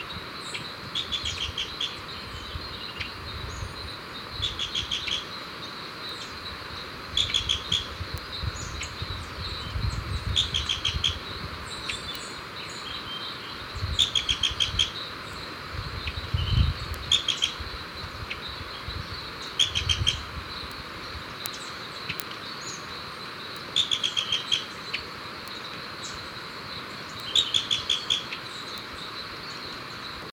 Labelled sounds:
Scale-crested Pygmy Tyrant (Lophotriccus pileatus)
- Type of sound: call